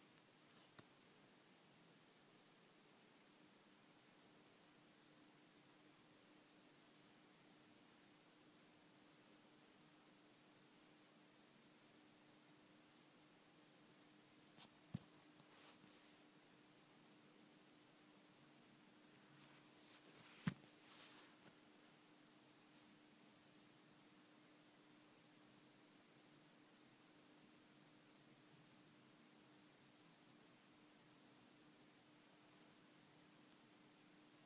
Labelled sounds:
Common Redstart (Phoenicurus phoenicurus)
- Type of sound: call